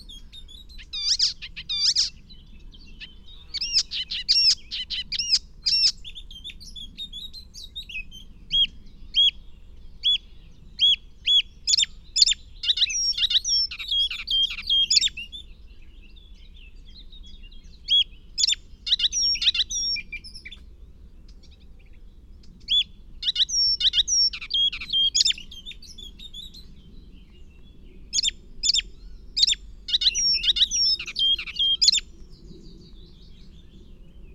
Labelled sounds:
Icterine Warbler (Hippolais icterina)
- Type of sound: song